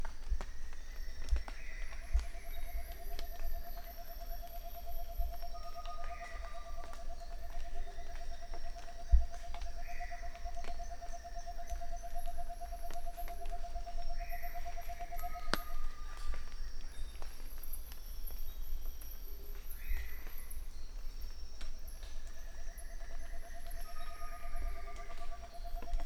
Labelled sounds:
Tawny-bellied Screech Owl (Megascops watsonii)
- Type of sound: song
- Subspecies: usta
- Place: Reserva Biologica do Gurupi, Brazil
- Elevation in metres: 190
- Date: 2013-07-15 05:50
- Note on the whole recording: In degraded terra firme forest